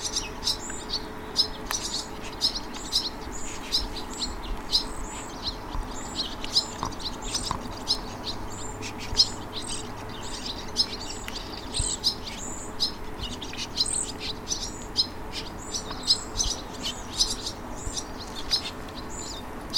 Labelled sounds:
Barn Swallow (Hirundo rustica)
- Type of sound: adults and juveniles Recorded on a Marantz PMD661 recorder using a Sennheiser ME66 microphone. playback-used:no